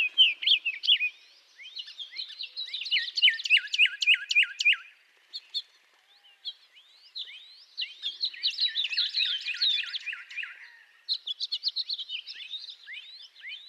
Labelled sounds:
Pyrrhuloxia (Cardinalis sinuatus)
- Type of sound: song